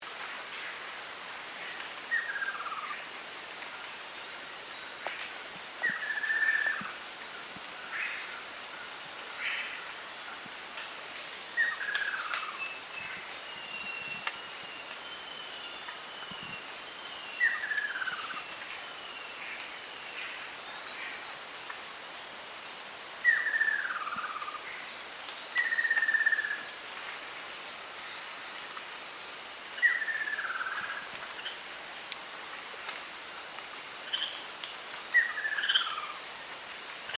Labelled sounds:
White-fronted Nunbird (Monasa morphoeus)
- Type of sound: call
- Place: Cristalino Jungle Lodge-Francisco Trail, Alta Floresta, State of Mato Grosso, Brazil
- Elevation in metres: 260
- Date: 2018-10-28 07:00